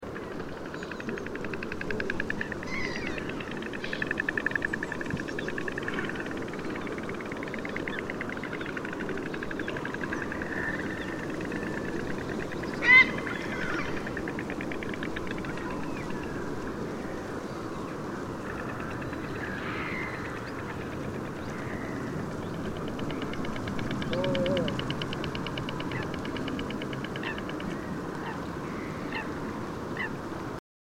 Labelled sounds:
White Stork (Ciconia ciconia)
- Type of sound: call
- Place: Lapeyrouse, Ain, Auvergne-Rhône-Alpes, France
- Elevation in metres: 280
- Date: 2020-01-11 09:00